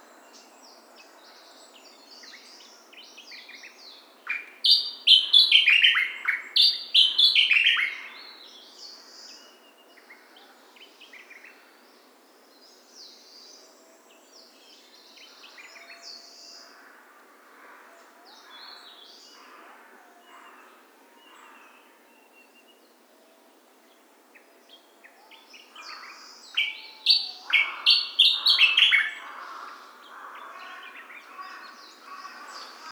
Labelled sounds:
Sakhalin Grasshopper Warbler (Helopsaltes amnicola)
- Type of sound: song